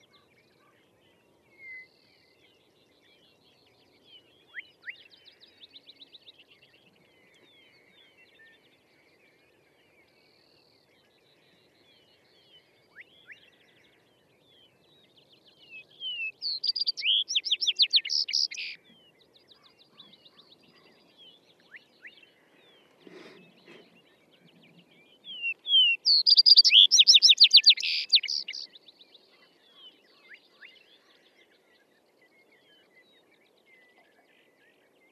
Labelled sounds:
Vesper Sparrow (Pooecetes gramineus)
- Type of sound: song